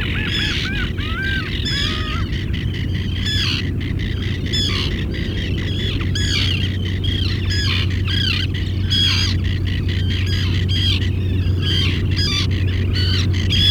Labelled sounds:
Common Tern (Sterna hirundo)
- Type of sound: call